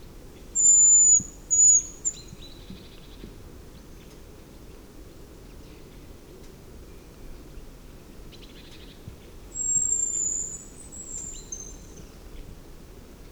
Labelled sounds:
Hazel Grouse (Tetrastes bonasia)
- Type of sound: song
- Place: Tannavallen, Hudiksvall County, Gavleborg County, Sweden
- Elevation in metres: 90
- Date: 2024-02-26 06:55